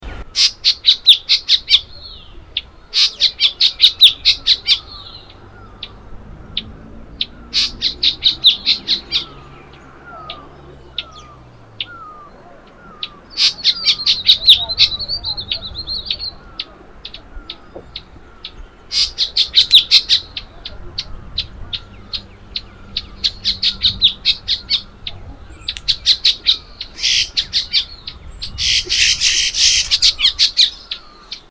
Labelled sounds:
Ashy Drongo (Dicrurus leucophaeus)
- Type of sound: song
- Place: Makku farm, India
- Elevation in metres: 2500
- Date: 2016-04-08 07:30